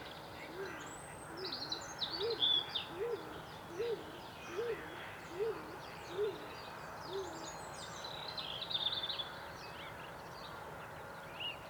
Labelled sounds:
Stock Dove (Columba oenas)
- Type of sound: song